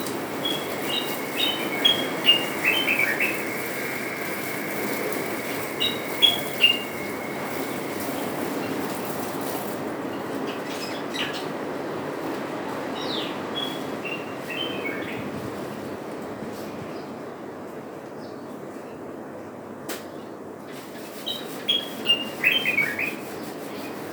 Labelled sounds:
Willie Wagtail (Rhipidura leucophrys)
- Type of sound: song
- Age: adult
- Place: Wewak, Wewak District, East Sepik Province, Papua New Guinea
- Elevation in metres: 10
- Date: 2023-05-02 11:25